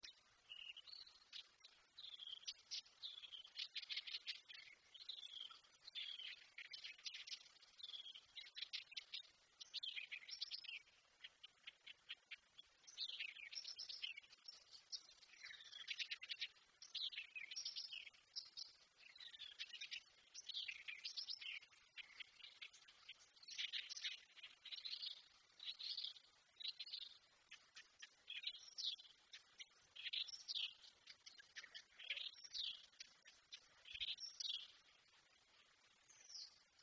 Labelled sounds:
Blyth's Reed Warbler (Acrocephalus dumetorum)
- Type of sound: song
- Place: Stenumsmaden, Västra Götaland County, Sweden
- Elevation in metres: 120
- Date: 2007-06-06 20:00